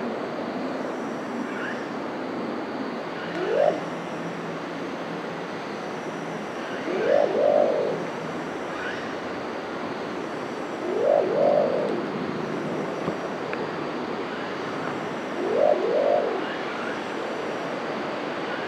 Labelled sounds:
Green Imperial Pigeon (Ducula aenea)
- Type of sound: song